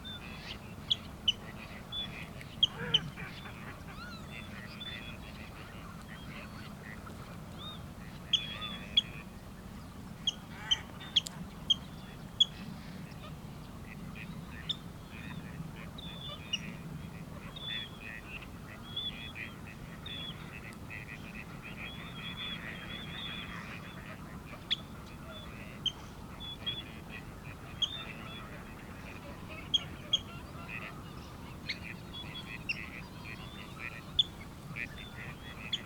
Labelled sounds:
Water Rail (Rallus aquaticus)
- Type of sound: call